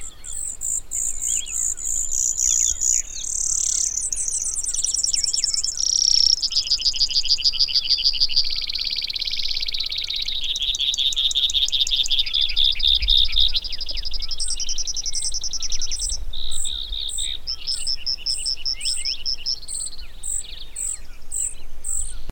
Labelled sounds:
Brewer's Sparrow (Spizella breweri)
- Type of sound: song